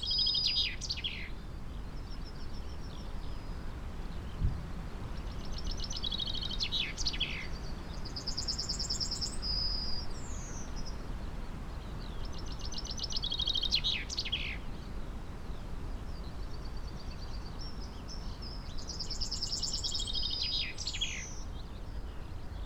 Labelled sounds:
Common Chaffinch (Fringilla coelebs)
- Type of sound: song